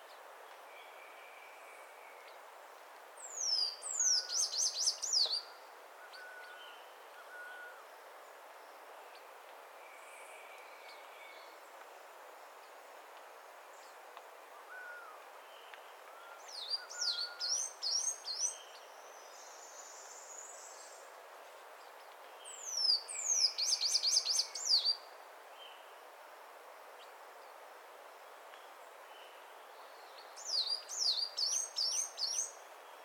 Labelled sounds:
Choco Brushfinch (Atlapetes crassus)
- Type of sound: song